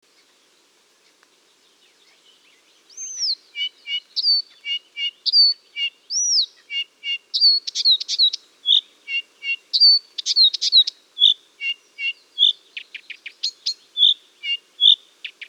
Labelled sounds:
Blyth's Reed Warbler (Acrocephalus dumetorum)
- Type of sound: song
- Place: Parikkala, Imatra, South Karelia, Finland
- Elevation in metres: 80
- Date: 2004-06-30 00:30